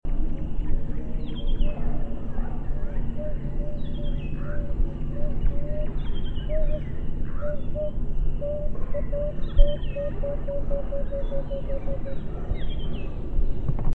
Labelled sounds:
Emerald-spotted Wood Dove (Turtur chalcospilos)
- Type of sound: song
- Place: Mahango Game Park, Namibia
- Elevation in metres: 1000
- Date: 2009-11-20 7:00